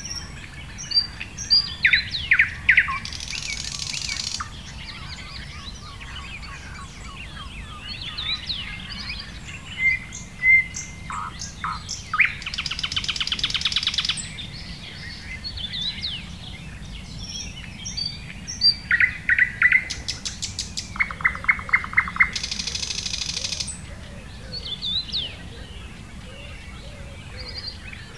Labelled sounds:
Thrush Nightingale (Luscinia luscinia)
- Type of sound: song